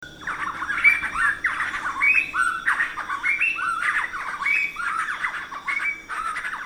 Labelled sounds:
Rufous-backed Wren (Campylorhynchus capistratus)
- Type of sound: chorus song
- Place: PN Santa Rosa, Guanacaste, Costa Rica
- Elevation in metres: 300
- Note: matched chorus song with 3 birds